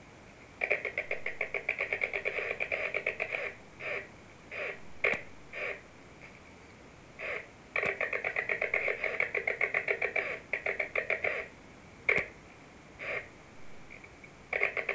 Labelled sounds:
Poecilimon martinae